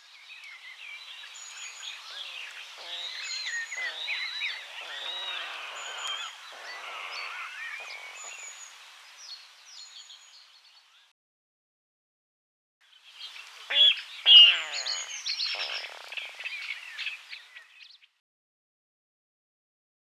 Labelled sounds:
Water Rail (Rallus aquaticus)
- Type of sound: call